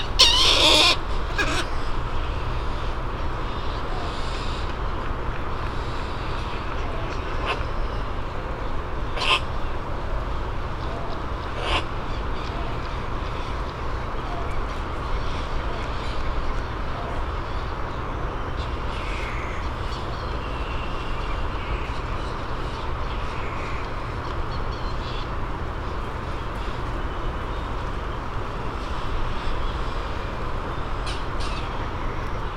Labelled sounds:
Bonin Petrel (Pterodroma hypoleuca)